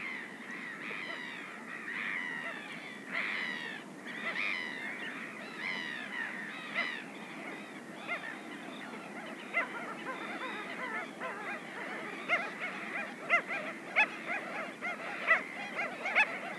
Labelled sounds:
White-backed Stilt (Himantopus melanurus)
- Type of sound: flight call